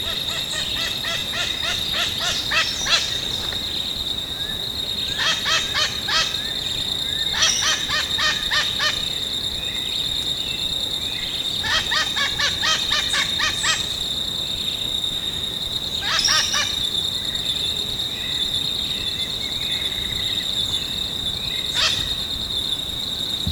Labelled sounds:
White-eyed Parakeet (Psittacara leucophthalmus)
- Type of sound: song
- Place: PP Urugua-i, Misiones, Argentina
- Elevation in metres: 320
- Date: 2018-12-02 06:30